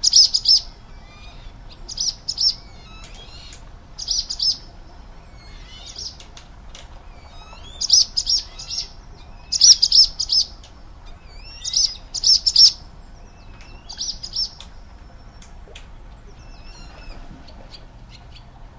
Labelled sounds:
Barn Swallow (Hirundo rustica)